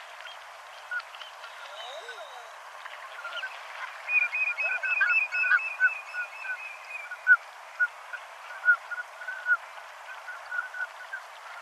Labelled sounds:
Common Scoter (Melanitta nigra)